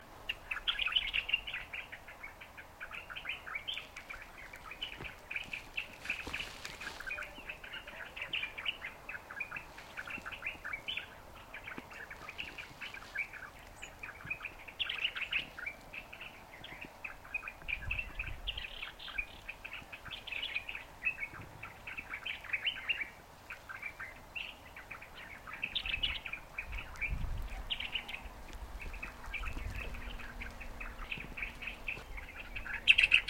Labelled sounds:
White-browed Bulbul (Pycnonotus luteolus)
- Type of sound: song
- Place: Sinharaja, Sri Lanka
- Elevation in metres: 800
- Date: 2013-12-02 06:00